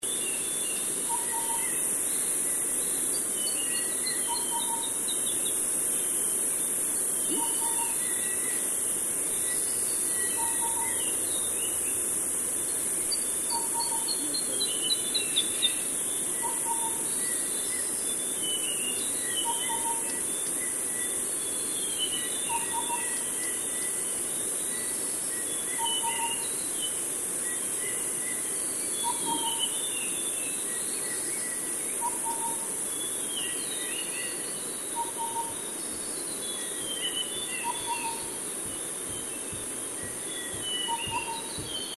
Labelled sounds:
Southern Boubou (Laniarius ferrugineus)
- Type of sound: song
- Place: Orbi Gorge, South Africa
- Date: 2006-12-30